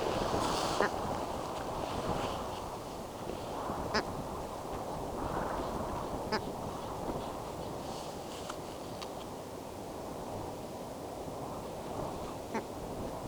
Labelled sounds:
Great Skua (Stercorarius skua)